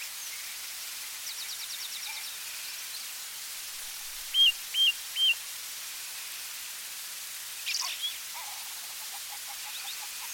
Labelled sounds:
Ring Ouzel (Turdus torquatus)
- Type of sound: song